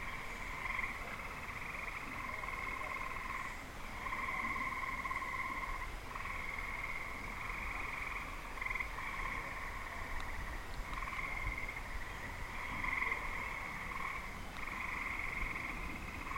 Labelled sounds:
Eastern Gray Treefrog (Dryophytes versicolor)
- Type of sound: advertisement call